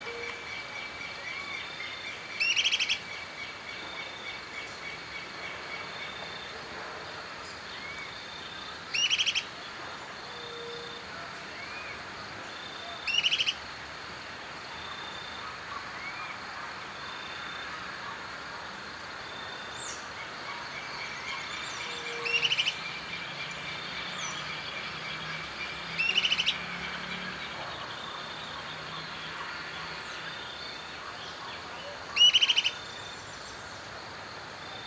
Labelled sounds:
Bran-colored Flycatcher (Myiophobus fasciatus)
- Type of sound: song
- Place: Içara, Içara, Santa Catarina, Brazil
- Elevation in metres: 50
- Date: 2011-06-30 09:00